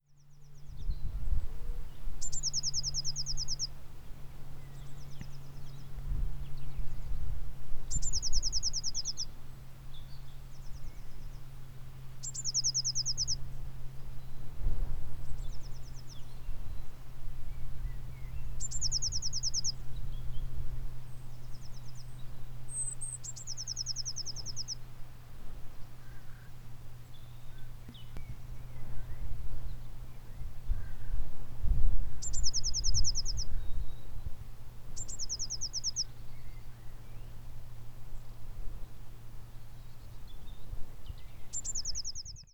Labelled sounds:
Eurasian Blue Tit (Cyanistes caeruleus)
- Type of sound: call
- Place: San Marco dei Cavoti, Benevento, Campania, Italy
- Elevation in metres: 700
- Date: 2015-04-10 17:00